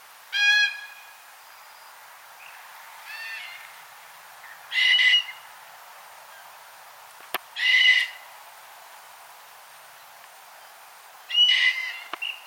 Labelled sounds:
Red-tailed Black Cockatoo (Calyptorhynchus banksii)
- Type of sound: call